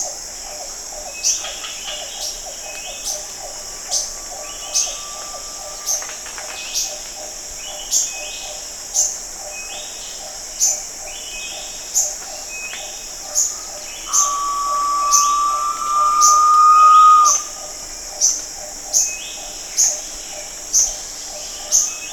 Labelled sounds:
Black-crowned Pitta (Erythropitta ussheri)
- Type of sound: song